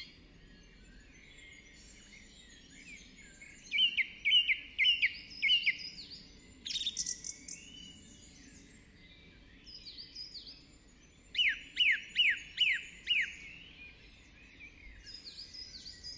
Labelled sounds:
Song Thrush (Turdus philomelos)
- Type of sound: song